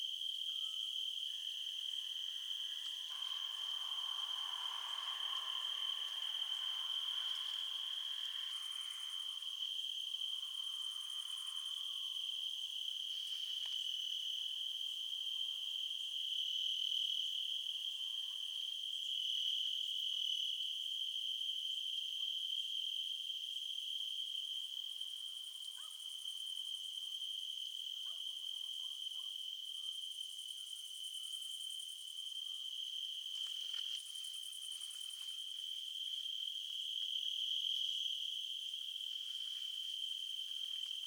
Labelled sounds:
Italian Ornate Bush-cricket (Metaplastes pulchripennis)
- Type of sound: calling song
- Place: Arrondissement de Sartène (near Bonifacio), Corse-du-Sud, Corsica, France
- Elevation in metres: 80
- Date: 2022-07-01 01:00